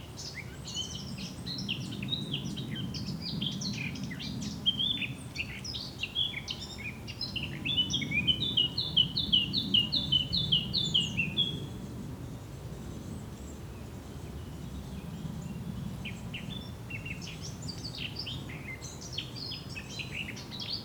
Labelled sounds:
Eurasian Blackcap (Sylvia atricapilla)
- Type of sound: song